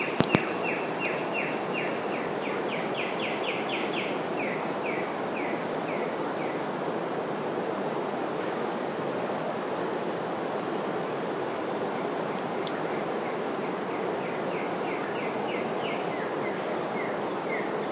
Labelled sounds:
Olive Tanager (Chlorothraupis frenata)
- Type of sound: song
- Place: Piamonte, Cauca, Colombia
- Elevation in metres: 490
- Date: 2017-02-19 08:00
- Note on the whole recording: Bosque de piedemonte primario. Especie muy vocal en las mañanas. Audio amplificado